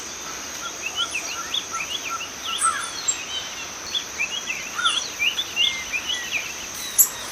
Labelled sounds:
Black-faced Tanager (Schistochlamys melanopis)
- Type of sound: song
- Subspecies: olivina
- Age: adult
- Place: Setor Samambaia, mata seca, perto da UFG-Agronomia, Goiânia-Goiás, Brazil
- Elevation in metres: 750
- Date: 2019-12-11 8:12